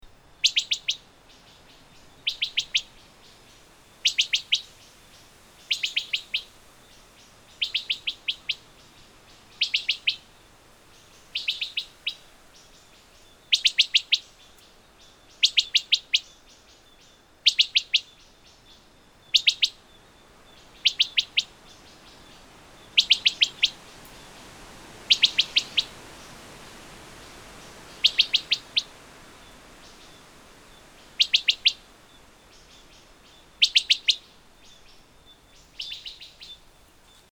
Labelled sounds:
Wood Thrush (Hylocichla mustelina)
- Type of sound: call
- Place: Las Heliconias Lodge, Volcan Tenorio, Alajuela, Costa Rica
- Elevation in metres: 800
- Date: 2011-02-22 06:10
- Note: natural calls from an agitated bird